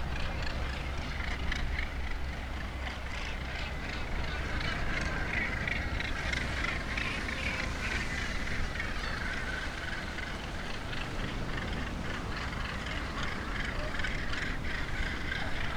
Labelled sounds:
Northern Gannet (Morus bassanus)